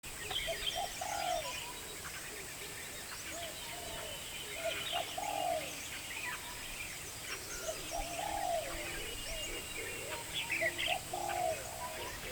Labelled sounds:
Spotted Dove (Spilopelia chinensis)
- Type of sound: song
- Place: Loikaw, Kayah, Myanmar
- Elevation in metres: 900
- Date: 2015-10-26 09:00